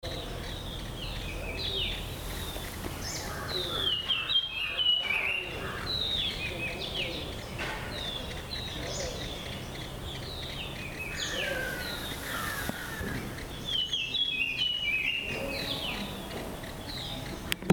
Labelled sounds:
Brown-cheeked Fulvetta (Alcippe poioicephala)
- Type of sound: song
- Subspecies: brucei
- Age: adult
- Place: Singinawa Jungle Lodge, Baihar, Balaghat, Madhya Pradesh, India
- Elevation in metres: 550
- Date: 2021-04-18 08:30
- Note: The Brown-cheecked Fulvetta call appears twice during the recording, once around the 0:04 seconds mark and then again around 0:13 seconds mark. Indian White-eyes can be heard in the background almost throughout the recording